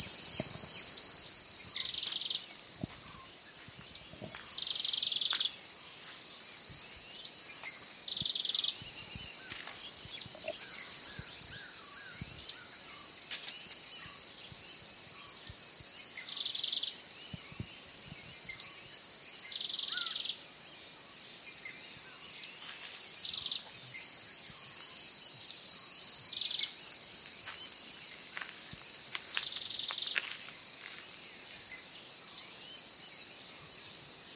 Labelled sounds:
Grey-breasted Prinia (Prinia hodgsonii)
- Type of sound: song
- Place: Kalavande, Chiplun, India
- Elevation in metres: 130
- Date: 2011-05-01 07:33